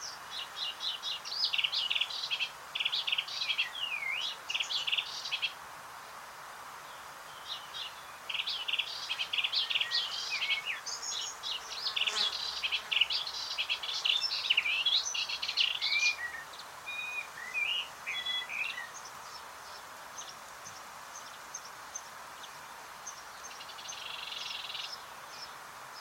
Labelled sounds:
Melodious Warbler (Hippolais polyglotta)
- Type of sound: song